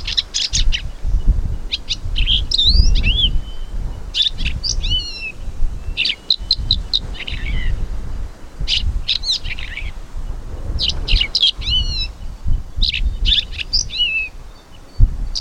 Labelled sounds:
Melodious Lark (Mirafra cheniana)